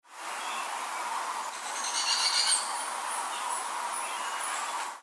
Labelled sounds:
Smoky-brown Woodpecker (Leuconotopicus fumigatus)
- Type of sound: call
- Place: Reserva Las Tangaras, Mindo, Pichincha, Ecuador
- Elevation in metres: 1400
- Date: 2013-12-14 08:27